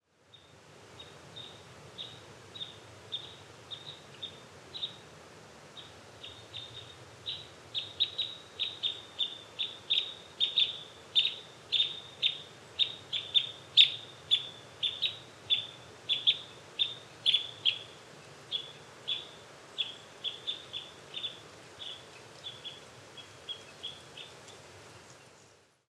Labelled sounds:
Parrot Crossbill (Loxia pytyopsittacus)
- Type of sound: flight call
- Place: Norum, Robertsfors Ö, Robertsfors Municipality, Västerbottens län, Sweden
- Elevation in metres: 0
- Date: 2023-10-18 08:00
- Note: SNR 43dB (ISO/ITU). Call type N21